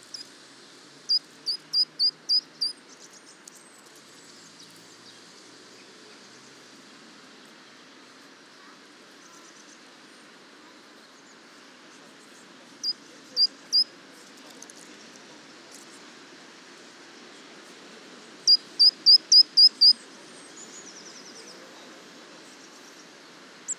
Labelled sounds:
Short-toed Treecreeper (Certhia brachydactyla)